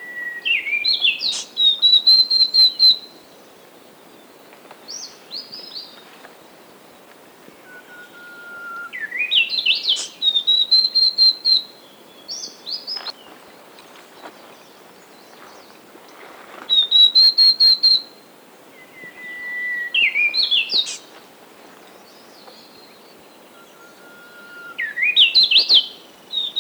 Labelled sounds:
Philippine Bush Warbler (Horornis seebohmi)